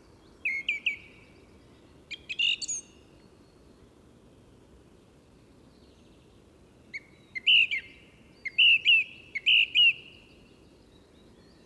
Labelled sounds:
Song Thrush (Turdus philomelos)
- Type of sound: song